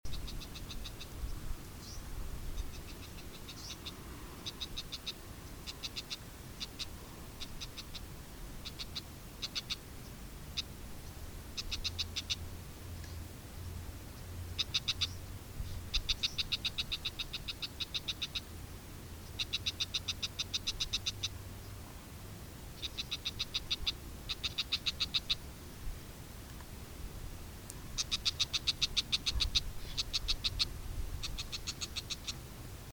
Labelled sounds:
Isabelline Shrike (Lanius isabellinus)
- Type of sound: call
- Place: saldi pond, India
- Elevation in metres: 0
- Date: 2012-02-08